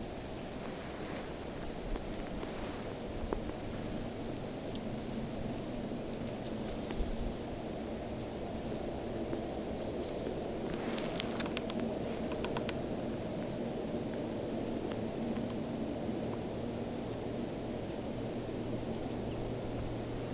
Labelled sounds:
Goldcrest (Regulus regulus)